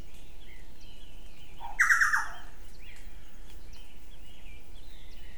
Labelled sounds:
Chucao Tapaculo (Scelorchilus rubecula)
- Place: Estancilla, Valdivia, Chile
- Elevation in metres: 10
- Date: 2024-02-02 06:30